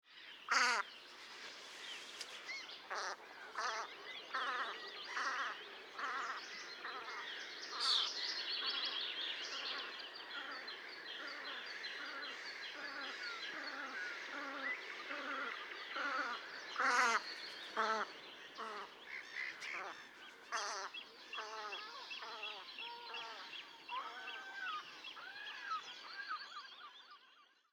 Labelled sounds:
Velvet Scoter (Melanitta fusca)
- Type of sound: flight call, song
- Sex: female
- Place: Stora Karlsö, Gotland, Sweden
- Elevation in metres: 30
- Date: 2019-06-05 05:22